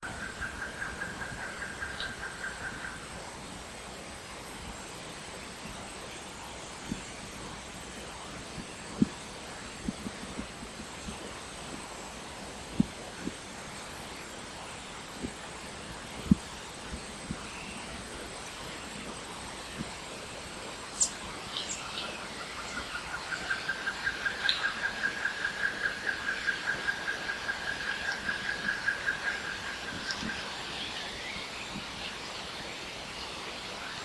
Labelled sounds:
Grey-headed Kite (Leptodon cayanensis)
- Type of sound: call
- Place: Pipeline Road (Camino del Oleoducto), after entrance gate; Colon Province, Panama
- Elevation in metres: 70
- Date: 2015-03-27 09:30